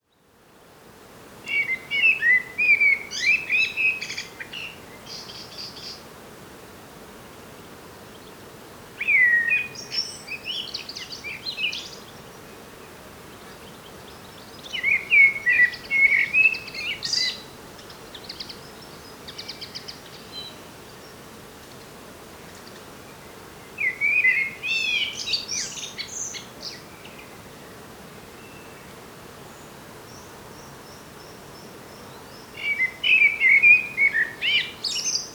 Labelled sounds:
Common Blackbird (Turdus merula)
- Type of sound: song
- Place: Conceição de Tavira, Tavira, Faro, Portugal
- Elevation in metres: 40
- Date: 2020-06-02 20:42